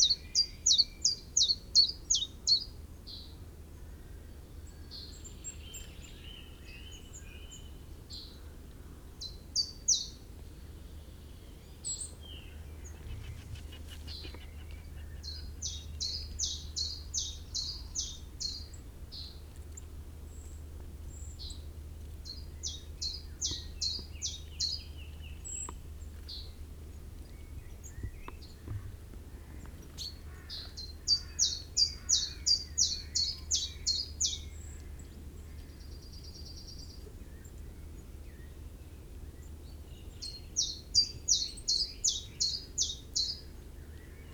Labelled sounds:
Common Chiffchaff (Phylloscopus collybita)
- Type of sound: song